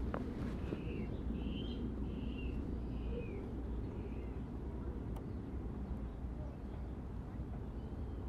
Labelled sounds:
Water Rail (Rallus aquaticus)
- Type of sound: call
- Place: Mykolaiv, Mykolaivs'kyi district, Lviv Oblast, Ukraine
- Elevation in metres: 280
- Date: 2023-04-22 15:30